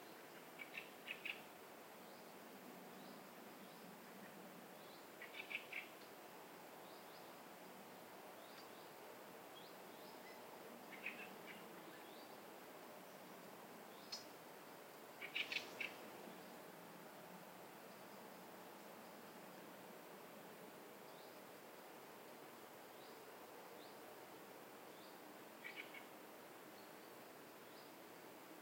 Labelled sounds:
Fieldfare (Turdus pilaris)